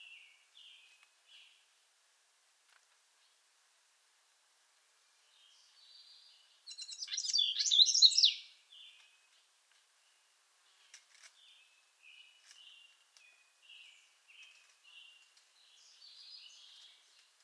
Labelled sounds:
House Wren (Troglodytes aedon)